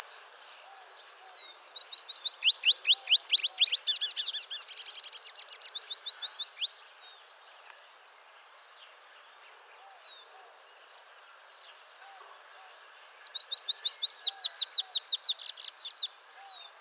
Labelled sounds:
Cinnamon-rumped Seedeater (Sporophila torqueola)
- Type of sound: song
- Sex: male
- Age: adult
- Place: Iztapalapa (near Ciudad de México), Ciudad de México, Mexico
- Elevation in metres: 2200
- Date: 2023-07-21 09:23